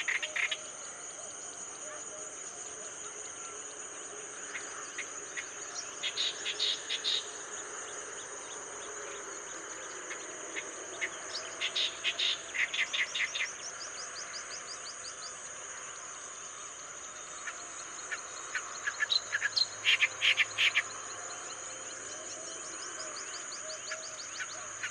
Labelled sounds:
Clamorous Reed Warbler (Acrocephalus stentoreus)
- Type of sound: song